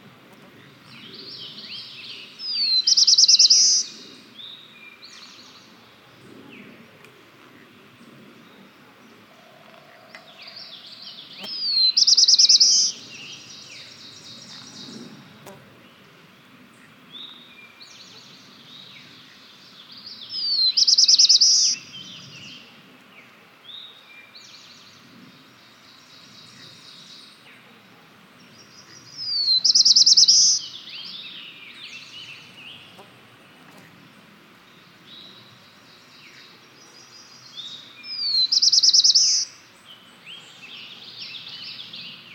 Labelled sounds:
Black-throated Blue Warbler (Setophaga caerulescens)
- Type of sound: song